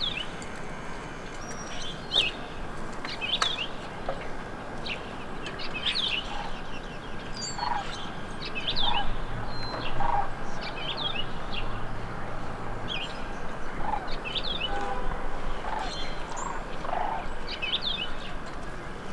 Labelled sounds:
Purple Finch (Haemorhous purpureus)
- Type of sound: call